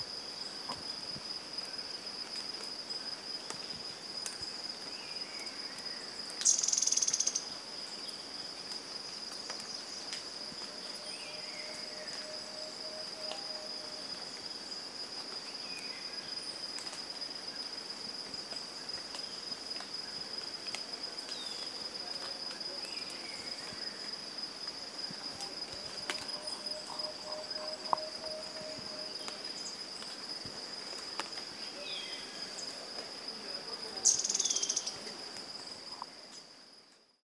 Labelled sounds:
Cinnamon Flycatcher (Pyrrhomyias cinnamomeus)
- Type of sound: song